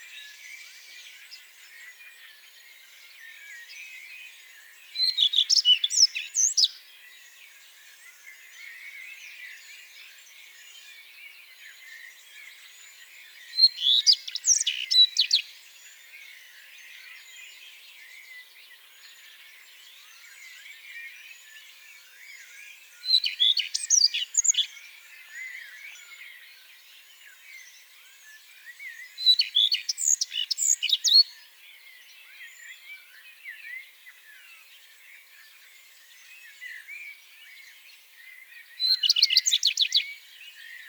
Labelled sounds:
Common Redstart (Phoenicurus phoenicurus)
- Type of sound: song